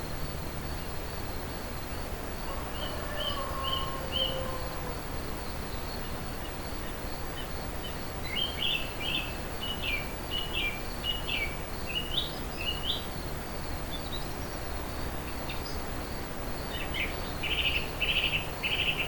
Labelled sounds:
Song Thrush (Turdus philomelos)
- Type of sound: dawn song
- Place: O Morrazo (near Beluso), Pontevedra, Galicia, Spain
- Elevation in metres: 20
- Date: 2023-05-15 06:30